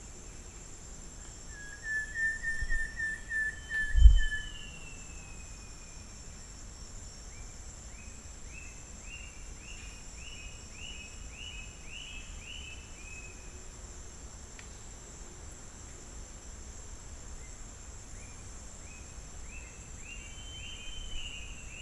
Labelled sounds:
Great Jacamar (Jacamerops aureus)
- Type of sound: song